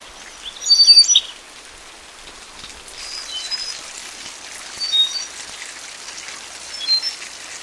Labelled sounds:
Andean Solitaire (Myadestes ralloides)
- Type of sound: song
- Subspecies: ralloides
- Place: Abra Patricia, San Martin, Peru
- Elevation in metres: 1800
- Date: 2014-05-17 07:30